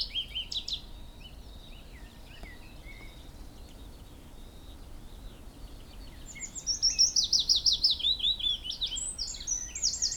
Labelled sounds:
Willow Warbler (Phylloscopus trochilus)
- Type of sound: song